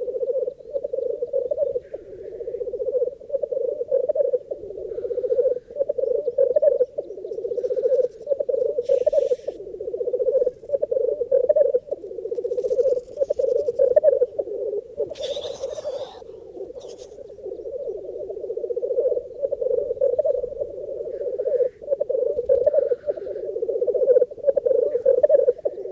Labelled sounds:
Black Grouse (Lyrurus tetrix)
- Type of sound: display